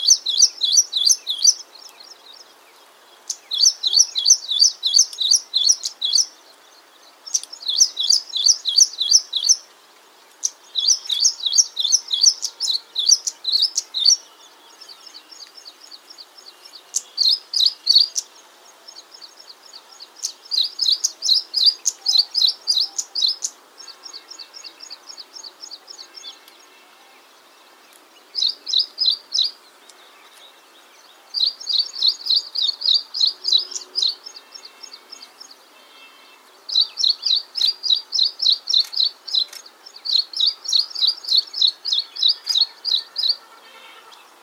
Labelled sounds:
Ashy Prinia (Prinia socialis)